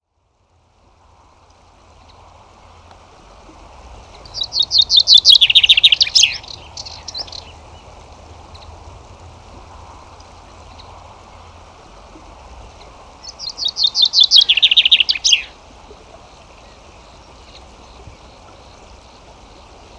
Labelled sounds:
Common Chaffinch (Fringilla coelebs)
- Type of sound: song
- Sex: male
- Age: adult
- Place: Rossano, Province of Cosenza, Calabria, Italy
- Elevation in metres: 80
- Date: 2022-04-28 18:55